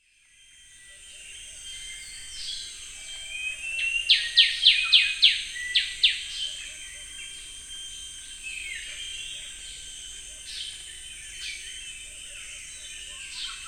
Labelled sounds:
Sooty-capped Babbler (Malacopteron affine)
- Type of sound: song
- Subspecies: phoeniceum
- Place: Lambir Hills National Park, Sarawak, Malaysia
- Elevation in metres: 170
- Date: 2015-07-15 07:00